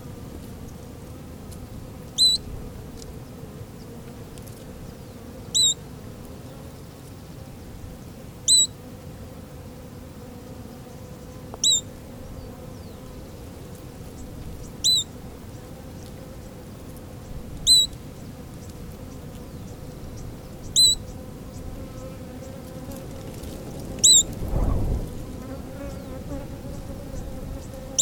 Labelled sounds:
Black-throated Thistletail (Asthenes harterti)
- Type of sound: call